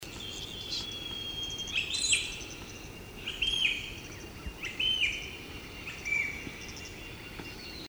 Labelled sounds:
White-throated Woodcreeper (Xiphocolaptes albicollis)
- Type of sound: song
- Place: Boa Nova wet forest, Bahia, Brazil
- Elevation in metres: 800
- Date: 1999-05-12 06:15